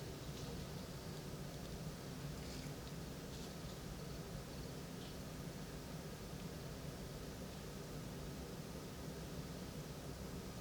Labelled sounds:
Eurasian Eagle-Owl (Bubo bubo)
- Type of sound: song